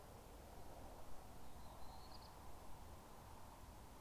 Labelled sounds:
Black Redstart (Phoenicurus ochruros)
- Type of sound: song
- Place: Otegem, Belgium
- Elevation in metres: 30
- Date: 2023-06-09 04:04